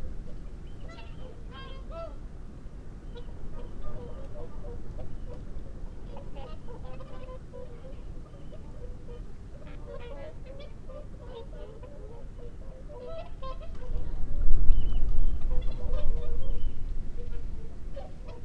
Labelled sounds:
Whooper Swan (Cygnus cygnus)